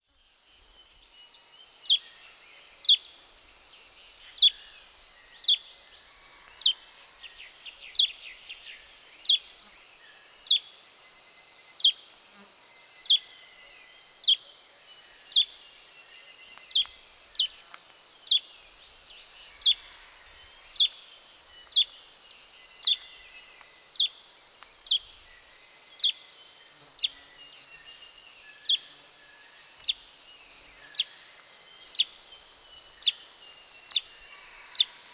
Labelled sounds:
Rufescent Prinia (Prinia rufescens)
- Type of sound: song
- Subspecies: beavani
- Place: Thikhong Substation, Thung Yai Naresuan Wildlife Sanctuary, Thailand
- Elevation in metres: 800
- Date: 2017-04-17 07:10